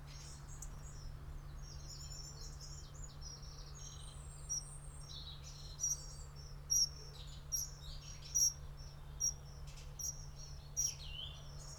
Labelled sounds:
Dunnock (Prunella modularis)